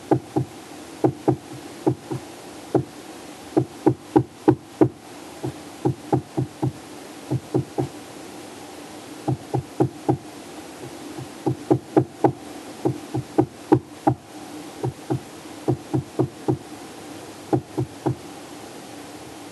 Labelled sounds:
Black Woodpecker (Dryocopus martius)
- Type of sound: drumming